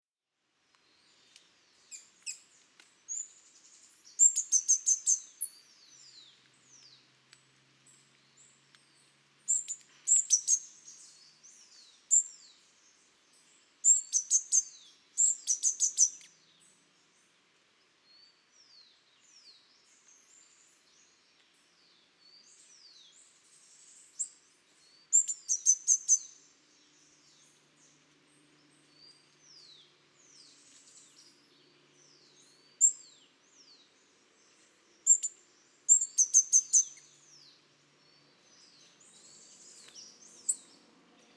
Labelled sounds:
Sooty-capped Bush Tanager (Chlorospingus pileatus)
- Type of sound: call
- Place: Mirador de Quetzales, km70 Cerro de la Muerte, San José, Costa Rica
- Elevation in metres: 2750
- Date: 2010-03-17 17:30